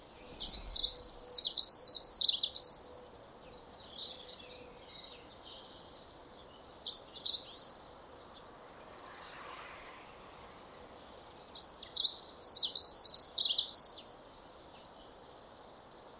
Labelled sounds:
Dunnock (Prunella modularis)
- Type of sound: song
- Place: Poitiers, Vienne, Nouvelle-Aquitaine, France
- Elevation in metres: 100
- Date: 2017-03-26 08:30